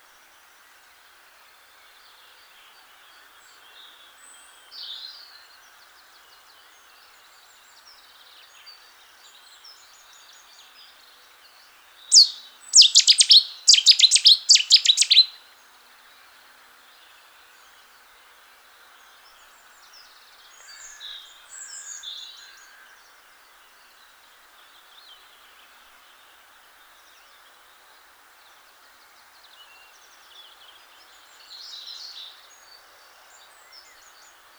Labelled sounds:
Cetti's Warbler (Cettia cetti)
- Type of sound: song